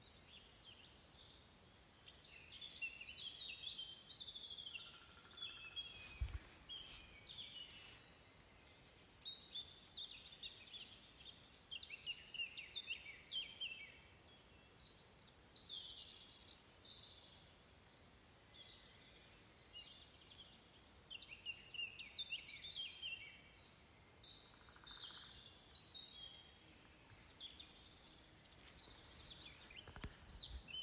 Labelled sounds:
Eurasian Three-toed Woodpecker (Picoides tridactylus)
- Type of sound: drumming
- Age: adult
- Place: Arrondissement de Pontarlier (near Chapelle-des-Bois), Doubs, Bourgogne-Franche-Comté, France
- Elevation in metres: 1200
- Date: 2022-05-22 06:30